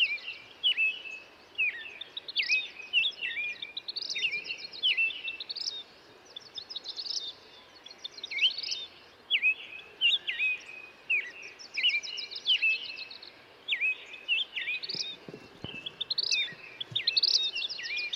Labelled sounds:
Vermilion Flycatcher (Pyrocephalus obscurus)
- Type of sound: dawn song